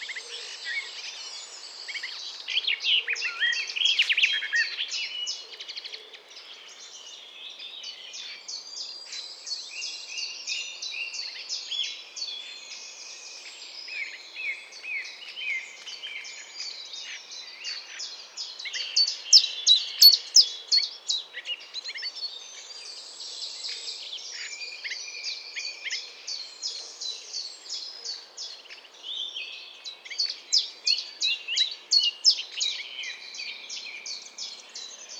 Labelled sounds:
Eurasian Blackcap (Sylvia atricapilla)